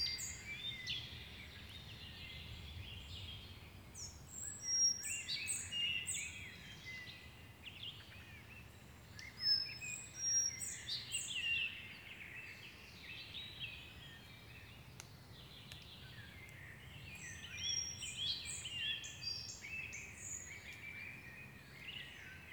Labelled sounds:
Collared Flycatcher (Ficedula albicollis)
- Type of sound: song